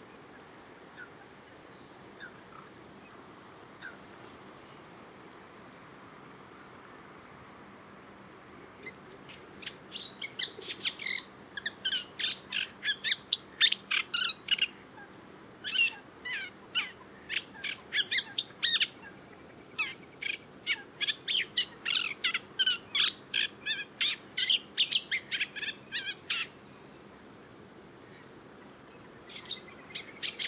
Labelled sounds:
Moustached Warbler (Acrocephalus melanopogon)
- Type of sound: song